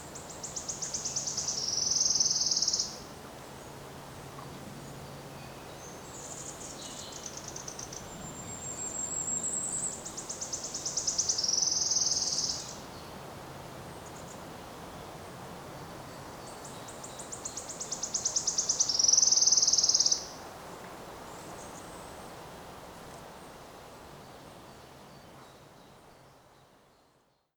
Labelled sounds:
Wood Warbler (Phylloscopus sibilatrix)
- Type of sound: song